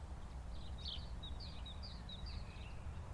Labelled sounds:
Great Tit (Parus major)
- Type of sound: song
- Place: Baix Camp (near Cambrils), Tarragona, Catalunya, Spain
- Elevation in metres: 0
- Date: 2020-06-01 09:30